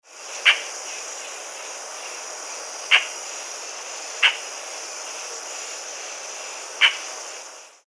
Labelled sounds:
Amazon Kingfisher (Chloroceryle amazona)
- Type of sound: song
- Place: Reserva Arroyo Blanco-Las Ninas, Amambay, Paraguay
- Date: 2000-10-28